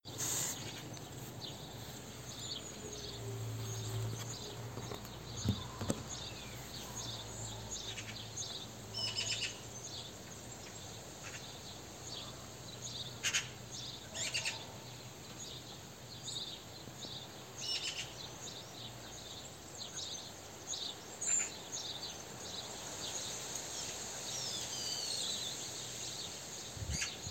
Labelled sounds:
Eurasian Magpie (Pica pica)
- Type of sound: call
- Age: juvenile
- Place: Cuenca Alta del Manzanares (near Soto del Real), Madrid, Comunidad de Madrid, Spain
- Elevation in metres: 950
- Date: 2020-05-08 16:19